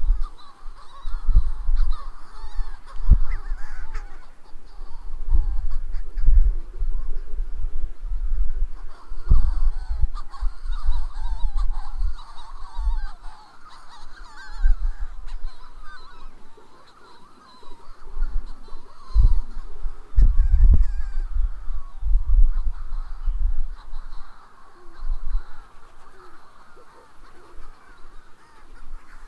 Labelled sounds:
Manx Shearwater (Puffinus puffinus)